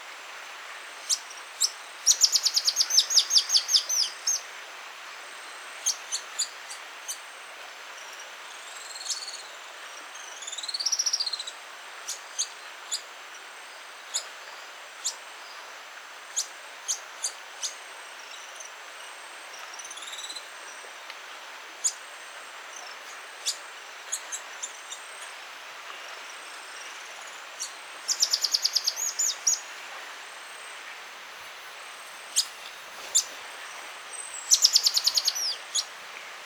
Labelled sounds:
Antioquia Bristle Tyrant (Pogonotriccus lanyoni)